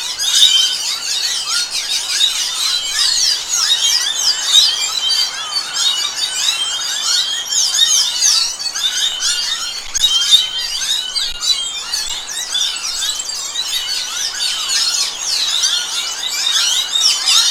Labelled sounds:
Carib Grackle (Quiscalus lugubris)
- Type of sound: call